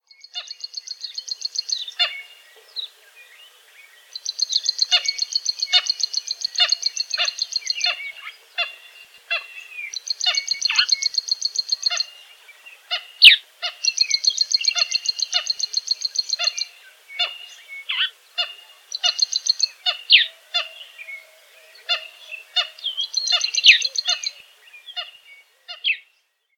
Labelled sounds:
Natal Spurfowl (Pternistis natalensis)
- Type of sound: call
- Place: City of Matlosana, Southern DC, North West, South Africa
- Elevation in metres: 1400
- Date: 2019-12-16 05:00
- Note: A bird really "clucking" away in the thick bush against a koppie